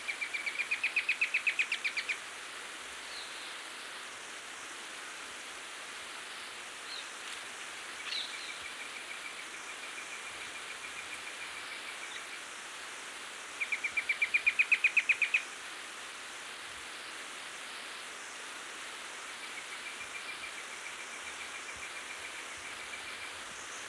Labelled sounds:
Black-hooded Antwren (Formicivora erythronotos)
- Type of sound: call